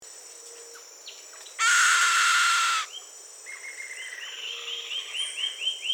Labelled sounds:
Yellow-throated Woodpecker (Piculus flavigula)
- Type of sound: call
- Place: Cristalino Jungle Lodge, MT, Brazil
- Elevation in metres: 250
- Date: 2009-08-29 08:20